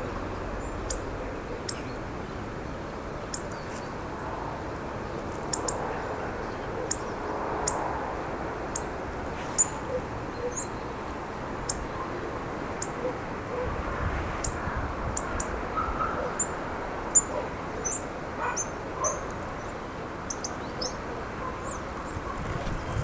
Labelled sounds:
Hawfinch (Coccothraustes coccothraustes)
- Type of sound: song